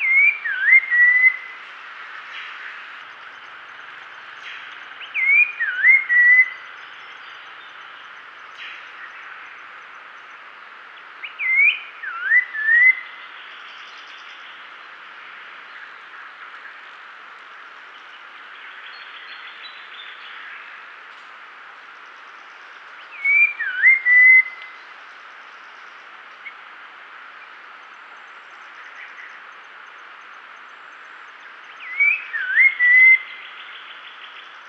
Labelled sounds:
Tanzanian Illadopsis (Illadopsis distans)
- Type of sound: song